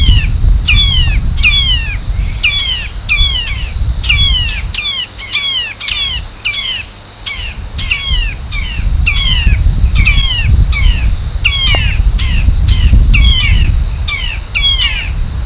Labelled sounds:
Moustached Wren (Pheugopedius genibarbis)
- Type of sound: call
- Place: Samaipata (1500 m asl), Bolivia
- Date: 2001-11-17
- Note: series of calls given by a trio. Habitat: Dry forest, Scrub. Ref: CR02A745